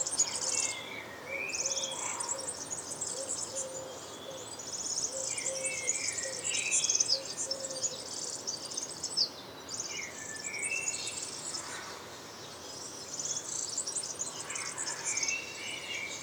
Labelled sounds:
European Serin (Serinus serinus)
- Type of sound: song